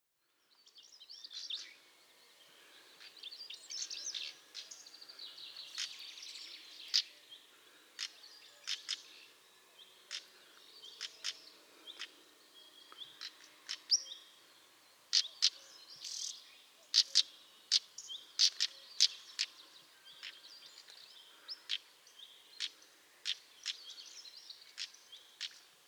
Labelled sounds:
European Stonechat (Saxicola rubicola)
- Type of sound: call, song
- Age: adult
- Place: Uddel, Apeldoorn, Gelderland, Netherlands
- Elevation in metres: 50
- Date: 2021-05-17 20:54